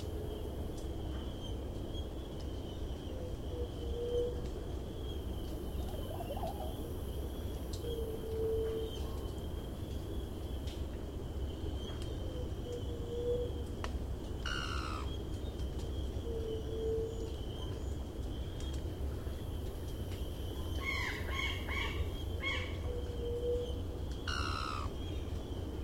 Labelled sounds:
Northern Bentbill (Oncostoma cinereigulare)
- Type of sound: song